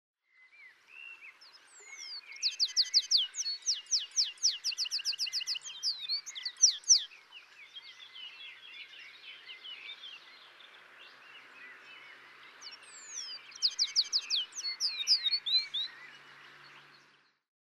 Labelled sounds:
Atlantic Canary (Serinus canaria)
- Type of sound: song
- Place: Ribeira Da Vaca, Madeira, Madeira, Portugal
- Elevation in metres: 480
- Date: 2017-06-03 15:00